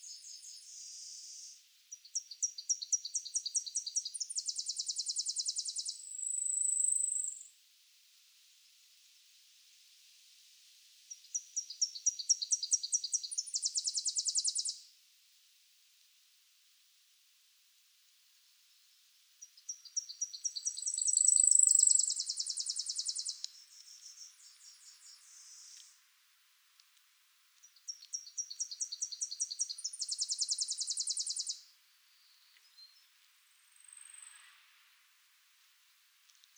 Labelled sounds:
Blackpoll Warbler (Setophaga striata)
- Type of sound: song